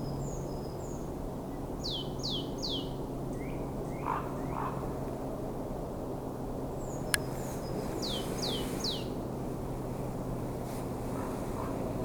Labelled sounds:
Great Tit (Parus major)